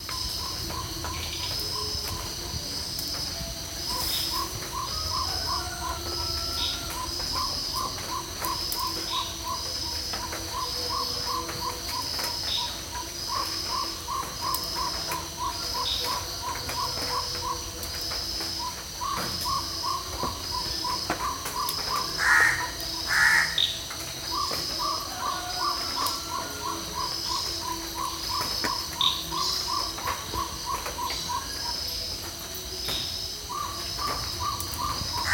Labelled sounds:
Jungle Owlet (Glaucidium radiatum)
- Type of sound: call
- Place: Mallapuzhassery, Pathanamthitta, Kerala, India
- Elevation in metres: 10
- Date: 2019-10-13 06:00
- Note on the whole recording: A lone bird calling. Recorded and processed using Yu Yureka 2/RecForge II/ocenaudio